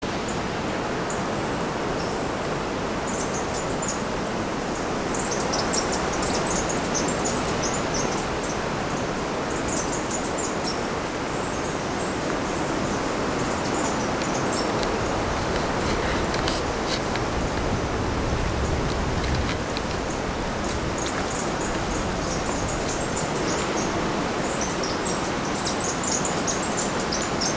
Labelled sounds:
Black-eared Warbler (Basileuterus melanotis)
- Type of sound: song
- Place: Reserva Curi-cancha, Costa Rica
- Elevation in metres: 1400
- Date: 2017-01-15 08:30